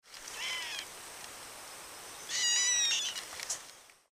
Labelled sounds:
Chimango Caracara (Milvago chimango)
- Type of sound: flight call
- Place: Bom Jardim da Serra, Bom Jardim da Serra, Santa Catarina, Brazil
- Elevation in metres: 1400
- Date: 2014-11-18 09:30